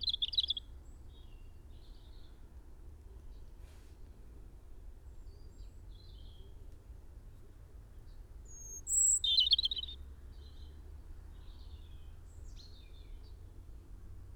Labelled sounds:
European Robin (Erithacus rubecula)
- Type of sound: song